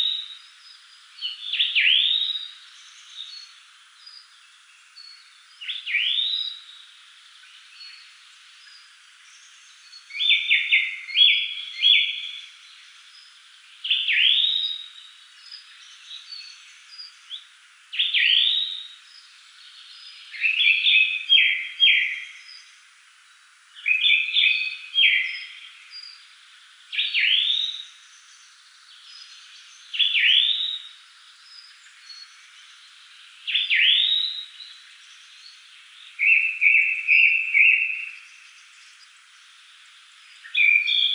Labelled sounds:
Song Thrush (Turdus philomelos)